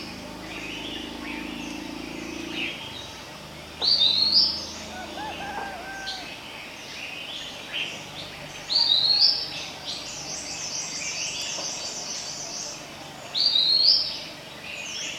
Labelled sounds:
Grey-headed Canary-flycatcher (Culicicapa ceylonensis)
- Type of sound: song